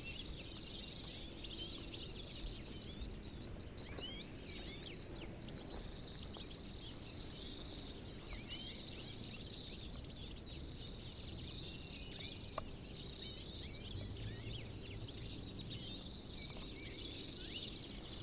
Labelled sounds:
Lesser Redpoll (Acanthis cabaret)
- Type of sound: song